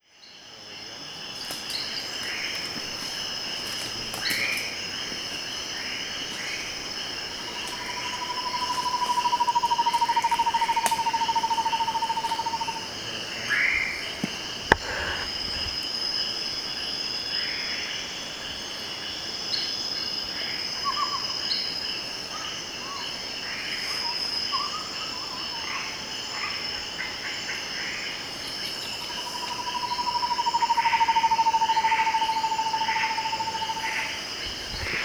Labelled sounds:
Foothill Screech Owl (Megascops roraimae)
- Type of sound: song
- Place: Brownsberg, Suriname
- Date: 2023-03-02 20:00